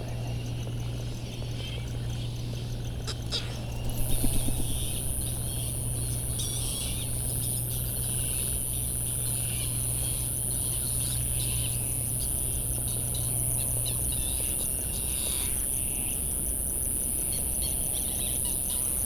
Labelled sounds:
Bonin Petrel (Pterodroma hypoleuca)